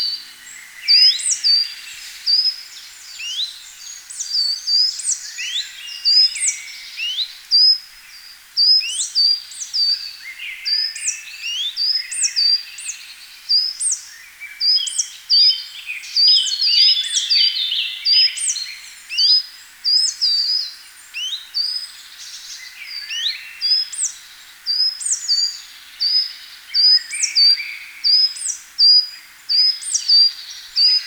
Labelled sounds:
Coal Tit (Periparus ater)
- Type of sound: call
- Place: East Hertfordshire District (near Brickendon), Hertfordshire, England, United Kingdom
- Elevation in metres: 100
- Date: 2023-06-09 06:41